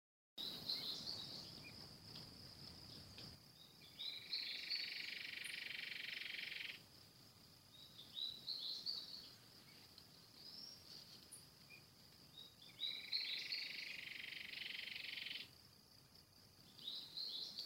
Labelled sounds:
Cherrie's Antwren (Myrmotherula cherriei)
- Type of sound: song
- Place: Mitu, Vaupes, Colombia
- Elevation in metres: 170
- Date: 2014-10-02 07:30